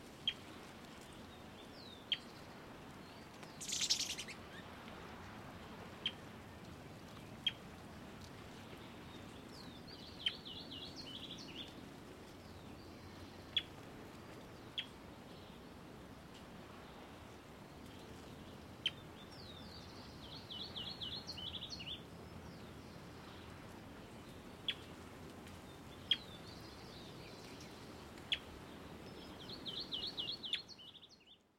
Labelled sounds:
Small-billed Elaenia (Elaenia parvirostris)
- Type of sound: call
- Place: Reserva Ecológica Costanera Sur, Buenos Aires, Argentina
- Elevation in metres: 0
- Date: 2017-11-10 10:00